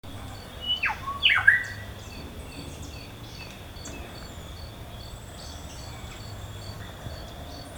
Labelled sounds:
Whiskered Wren (Pheugopedius mystacalis)
- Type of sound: song
- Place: Ecoparque los Alcazares, Manizales, Caldas, Colombia
- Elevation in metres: 2000
- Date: 2017-11-12 08:30